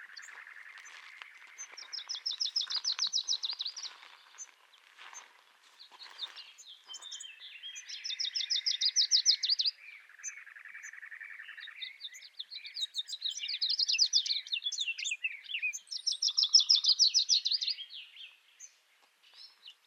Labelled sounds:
Lucy's Warbler (Leiothlypis luciae)